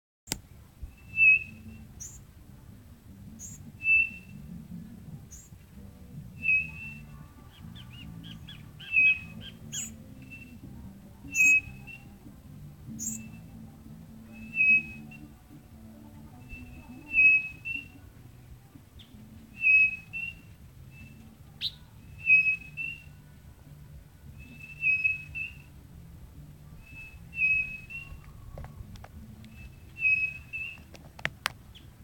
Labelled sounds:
White-bellied Nothura (Nothura boraquira)
- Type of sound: song
- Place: Gravado no Olho Dagua Mago-Pão de Açúcar-Alagoas-Brasil, Brazil
- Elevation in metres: 500
- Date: 2012-06-10 08:10